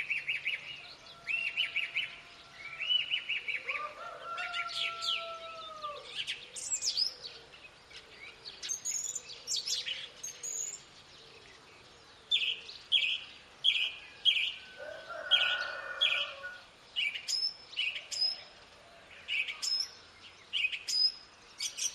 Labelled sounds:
Song Thrush (Turdus philomelos)
- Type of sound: song